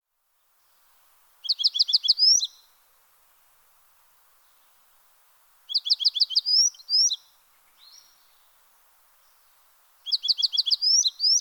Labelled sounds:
Yellow-eyed Junco (Junco phaeonotus)
- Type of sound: song
- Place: Rustler Park, Chiricahua Mountains, Cochise County, Arizona, United States
- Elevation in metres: 2570
- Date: 2007-07-06 06:39